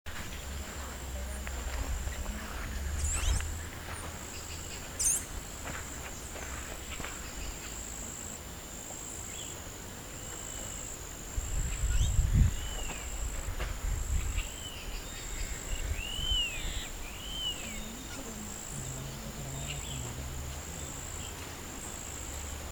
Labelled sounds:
Blue Dacnis (Dacnis cayana)
- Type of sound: song
- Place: Finca Las Pampas, Municipio San Martin (meta), Colombia
- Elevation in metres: 500
- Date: 2011-12-16 08:00